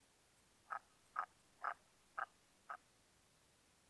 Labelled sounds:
Common Merganser (Mergus merganser)
- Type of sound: call
- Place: Grande-Rivière Château, Jura, Bourgogne-Franche-Comté, France
- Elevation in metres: 850
- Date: 2021-03-29 07:30